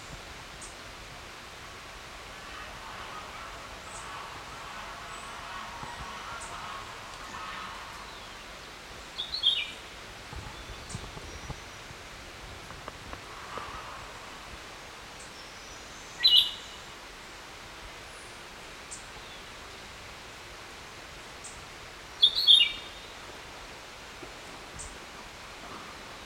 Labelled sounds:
Andean Solitaire (Myadestes ralloides)
- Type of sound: song